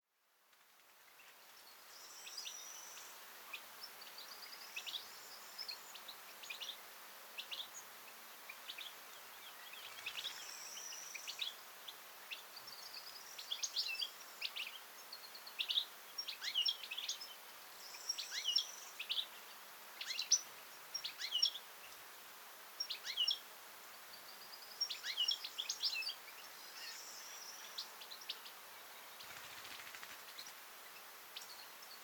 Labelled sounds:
European Goldfinch (Carduelis carduelis)
- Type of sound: begging call, call, flight call, song
- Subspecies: parva
- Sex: female, male
- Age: adult, juvenile
- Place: Valle del Guadiato (near Villaviciosa de Córdoba), Córdoba, Andalucía, Spain
- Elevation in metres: 320
- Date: 2022-05-26
- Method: in the hand